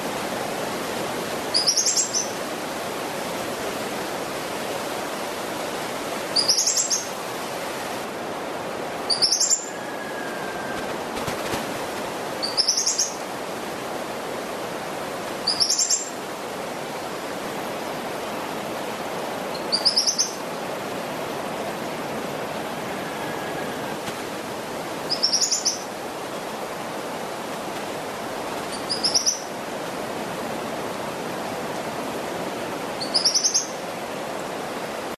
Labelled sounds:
Tropical Kingbird (Tyrannus melancholicus)
- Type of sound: song